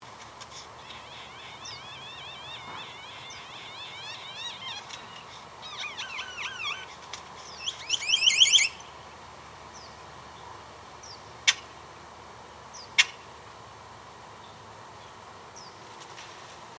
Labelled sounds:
Great-tailed Grackle (Quiscalus mexicanus)
- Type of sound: song
- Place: Swift House, Lake Havasu City, Mohave County, Arizona, United States
- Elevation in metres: 240
- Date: 2021-03-14 10:30